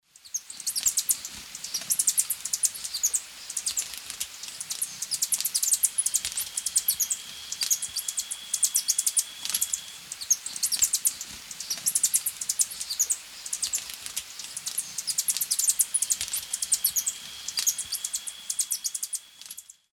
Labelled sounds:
Collared Inca (Coeligena torquata)
- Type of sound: call, chase calls
- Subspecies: torquata
- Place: Napo: upper Cordillera de los Huacamayos, Ecuador
- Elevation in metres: 2200